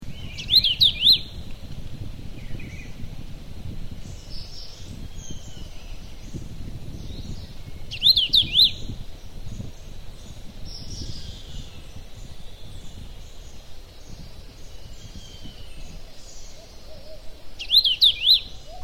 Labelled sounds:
Dusky-capped Greenlet (Pachysylvia hypoxantha)
- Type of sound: song
- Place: Serranía Bala, Pilón Lajas Biosphere Reserve, Beni, Bolivia
- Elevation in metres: 350
- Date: 1996-10-10 7:49